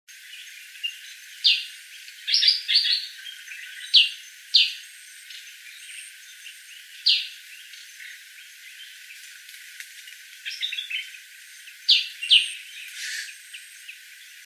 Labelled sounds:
Black-headed Bulbul (Brachypodius melanocephalos)
- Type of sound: call
- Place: Khao Din Sor, Chumphon province, Thailand
- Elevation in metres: 200
- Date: 2016-10-06 07:00